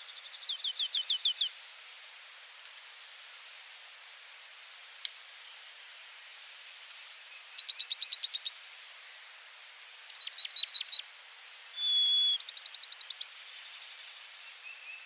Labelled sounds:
Bachman's Sparrow (Peucaea aestivalis)
- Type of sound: song